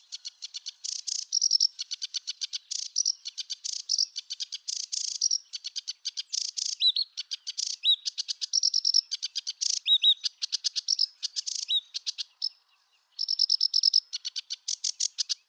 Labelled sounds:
Sedge Warbler (Acrocephalus schoenobaenus)
- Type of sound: song